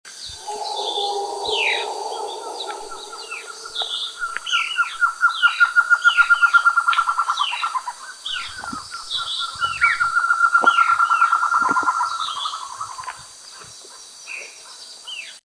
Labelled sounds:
White-tailed Trogon (Trogon chionurus)
- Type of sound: song
- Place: Pipeline Road, Colon, Panama
- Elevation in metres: 100
- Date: 2001-05-21